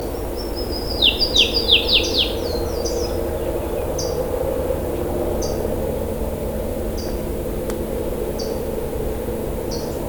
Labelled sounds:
Flavescent Warbler (Myiothlypis flaveola)
- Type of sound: song
- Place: Panga Research Station, Minas Gerais, Brazil
- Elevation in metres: 700
- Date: 2011-05-17 10:00
- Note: Gallery forest. Not seen